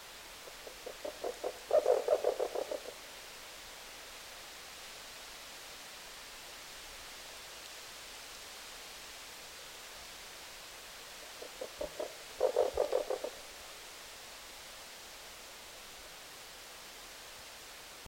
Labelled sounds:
Rusty-barred Owl (Strix hylophila)
- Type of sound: song